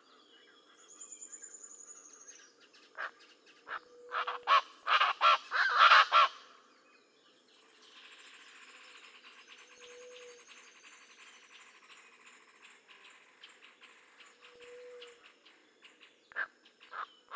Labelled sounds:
Speckled Chachalaca (Ortalis guttata)